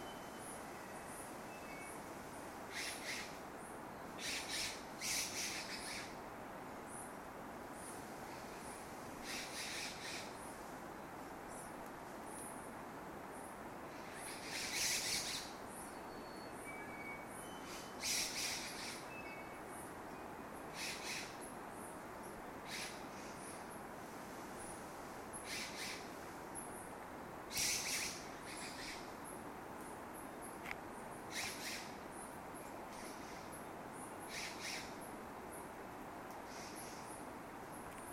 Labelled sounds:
Black-throated Jay (Cyanolyca pumilo)
- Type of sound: call